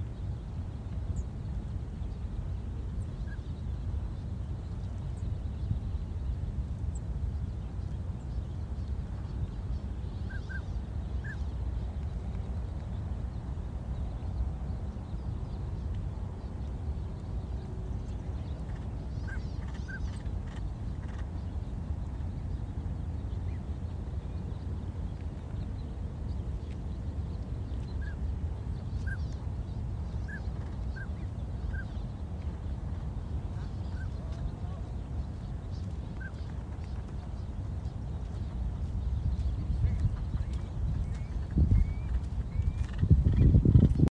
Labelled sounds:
Northern Pintail (Anas acuta)
- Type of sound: call